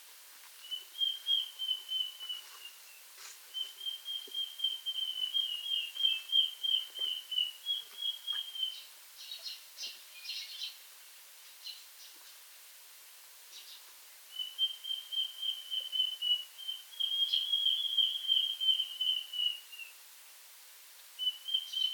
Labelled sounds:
Black-faced Antbird (Myrmoborus myotherinus)
- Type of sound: song